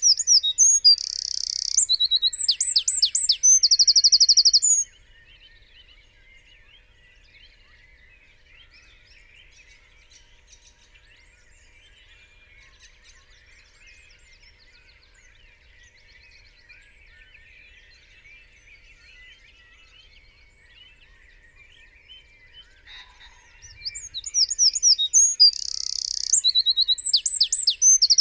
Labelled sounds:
Eurasian Wren (Troglodytes troglodytes)
- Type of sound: song